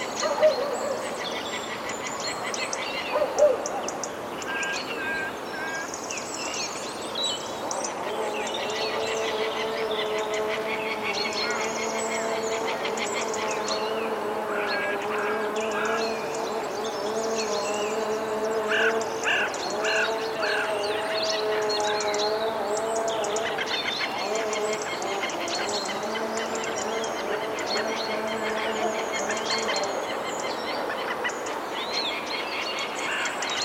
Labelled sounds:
Peregrine Falcon (Falco peregrinus)
- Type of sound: alarm call